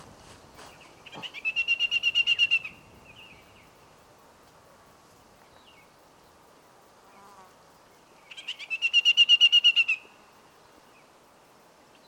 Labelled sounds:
Mauritius Cuckooshrike (Lalage typica)
- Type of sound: call
- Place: Chamarel, Rivière Noire District, Mauritius
- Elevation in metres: 550
- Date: 2019-11-10 12:30